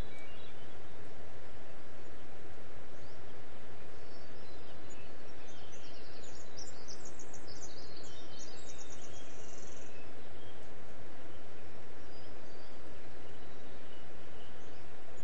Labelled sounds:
Pacific Wren (Troglodytes pacificus)
- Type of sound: song